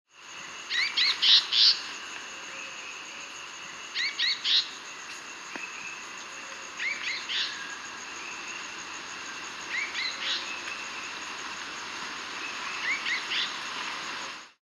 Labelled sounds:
Guianan Warbling Antbird (Hypocnemis cantator)
- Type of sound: call
- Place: Brownsberg, Brokopondo, Suriname
- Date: 2014-03-18 08:00